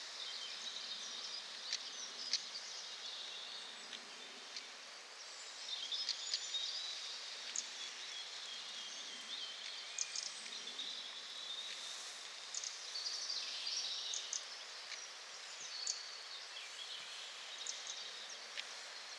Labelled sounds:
European Stonechat (Saxicola rubicola)
- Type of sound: song